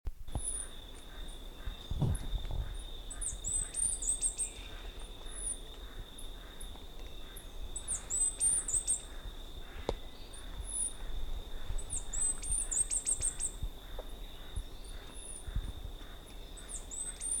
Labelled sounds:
Chestnut-capped Brushfinch (Arremon brunneinucha)
- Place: SFF Otún Quimbaya, vereda La Suiza, Colombia
- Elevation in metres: 1950
- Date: 2001-07-04